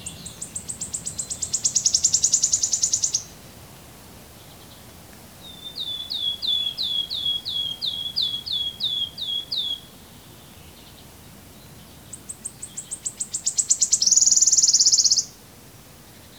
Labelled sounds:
Wood Warbler (Phylloscopus sibilatrix)
- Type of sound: song